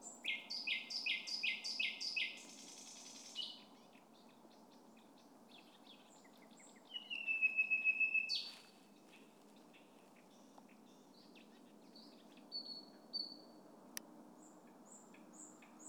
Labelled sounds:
Common Nightingale (Luscinia megarhynchos)
- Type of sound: song